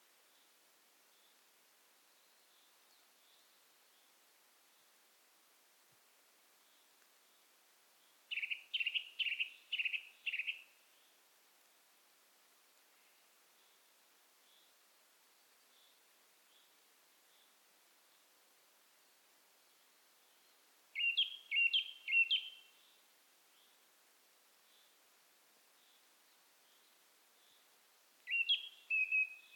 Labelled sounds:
Song Thrush (Turdus philomelos)
- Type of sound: song